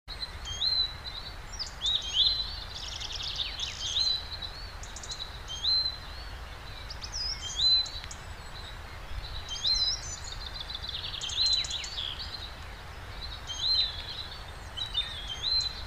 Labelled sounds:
Eurasian Siskin (Spinus spinus)
- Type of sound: call
- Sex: female
- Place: Valle del Bujaruelo, Huesca, Aragón, Spain
- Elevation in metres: 1200
- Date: 2017-04-26
- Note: Grabado en un bosque de coníferas de alta montaña